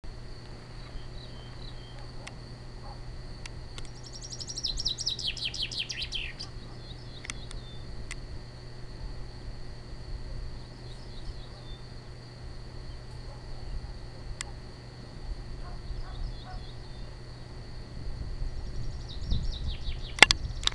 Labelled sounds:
Common Chaffinch (Fringilla coelebs)
- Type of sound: song
- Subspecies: solomkoi
- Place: Donske, Ukraine
- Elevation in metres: 280
- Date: 2018-05-03 18:00
- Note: forest-belt